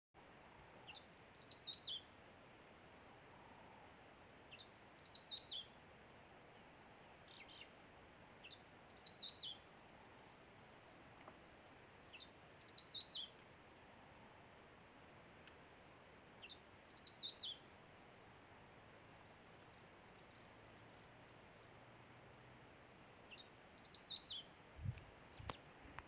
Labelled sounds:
Yellow-bellied Eremomela (Eremomela icteropygialis)
- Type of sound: song
- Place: oljoro arusha, Tanzania
- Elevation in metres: 1000
- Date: 2020-02-14 11:17
- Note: an individual on top of a small vachellia tree